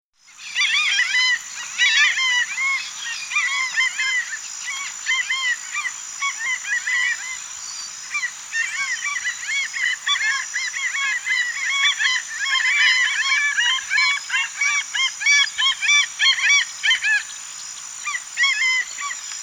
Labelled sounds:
Large-billed Tern (Phaetusa simplex)
- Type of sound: call
- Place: Padre Island near Cumaceba lodge, Loreto, Peru
- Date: 2010-07-30 6:45